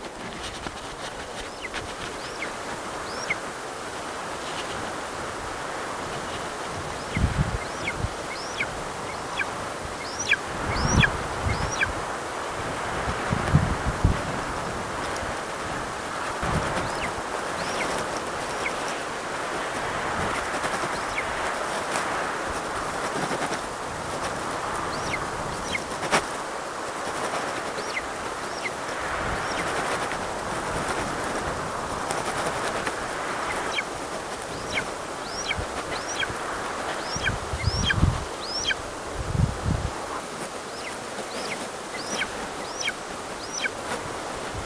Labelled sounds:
Verreaux's Eagle (Aquila verreauxii)
- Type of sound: begging call
- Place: Graaff-Reinet, Western District, Eastern Cape, South Africa
- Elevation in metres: 1400
- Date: 2018-07-29 10:00